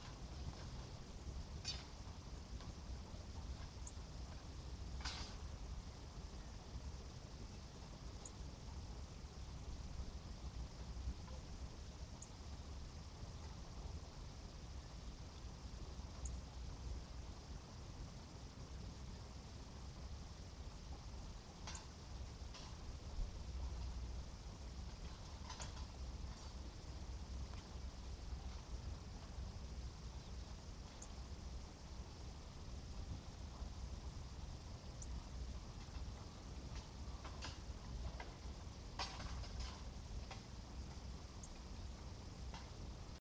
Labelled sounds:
Little Bunting (Emberiza pusilla)
- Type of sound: call